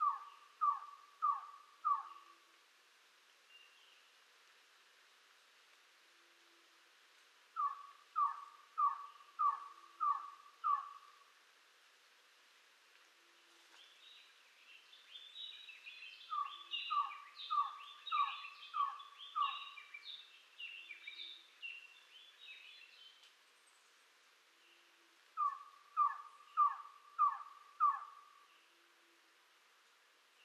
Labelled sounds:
Mountain Trogon (Trogon mexicanus)
- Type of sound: song